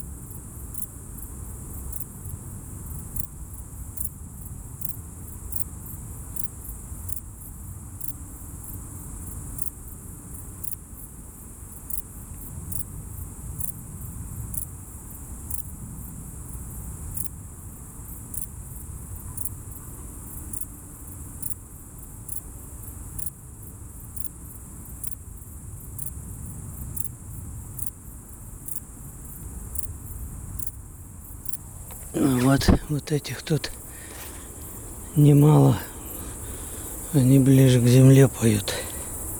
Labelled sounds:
Dark Bush-cricket (Pholidoptera griseoaptera)
- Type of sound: calling song